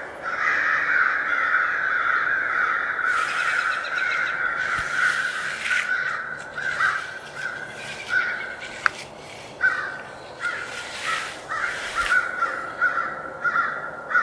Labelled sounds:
American Crow (Corvus brachyrhynchos)
- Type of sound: alarm call